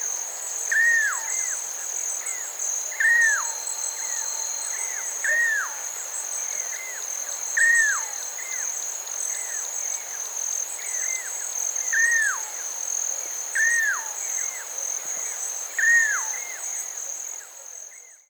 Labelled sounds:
Anthony's Nightjar (Nyctidromus anthonyi)
- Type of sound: song
- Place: Gotas De Agua - Bosque Seco, Peru
- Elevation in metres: 700
- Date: 2023-12-14 18:30
- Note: same ind. as XC855996